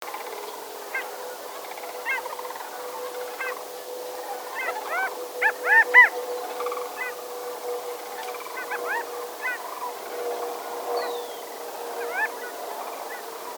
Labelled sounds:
California Quail (Callipepla californica)
- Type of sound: call, song
- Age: adult
- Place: NW Oak Island Rd, Sauvie Island, Multnomah County, Oregon, United States
- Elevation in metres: 10
- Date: 2019-11-06 11:54